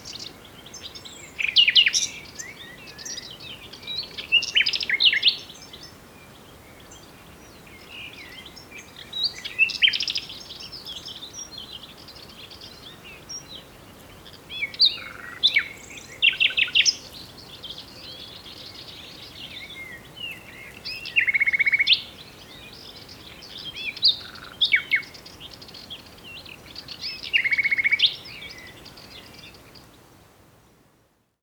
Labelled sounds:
Common Nightingale (Luscinia megarhynchos)
- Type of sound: song